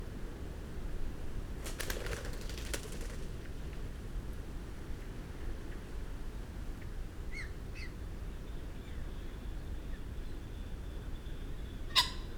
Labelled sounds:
Common Pheasant (Phasianus colchicus)
- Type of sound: call
- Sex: female, male
- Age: adult
- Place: Ryedale District, (near West Lutton), North Yorkshire, England, United Kingdom
- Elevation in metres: 100
- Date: 2020-12-16 08:30
- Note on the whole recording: Pheasant call ... dpa 4060s in parabolic to MixPre3 ... not edited ... background noise ... birds leaving roost soundscape